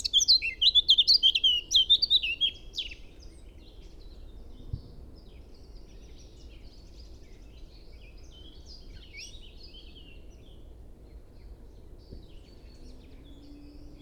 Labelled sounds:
Eurasian Blackcap (Sylvia atricapilla)
- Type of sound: song